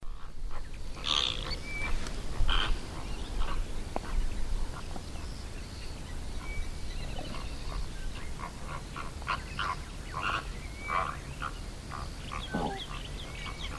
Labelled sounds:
Greater Flamingo (Phoenicopterus roseus)
- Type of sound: call
- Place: Jansenville (near Klipplaat), Western District, Eastern Cape, South Africa
- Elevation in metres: 600
- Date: 2014-08-02 10:30